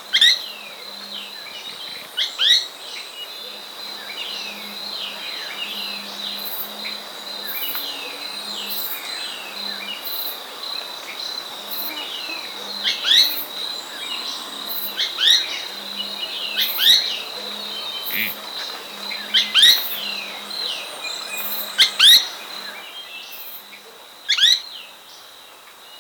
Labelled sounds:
Azara's Spinetail (Synallaxis azarae)
- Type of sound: song